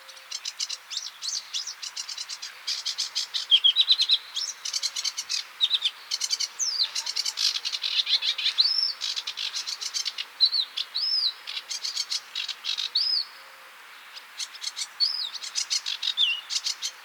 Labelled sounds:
Sedge Warbler (Acrocephalus schoenobaenus)
- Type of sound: song